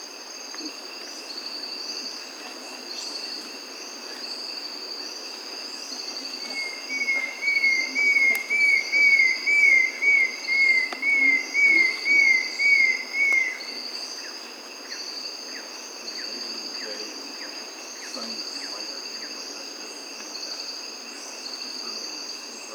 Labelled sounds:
Black-throated Antshrike (Frederickena viridis)
- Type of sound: song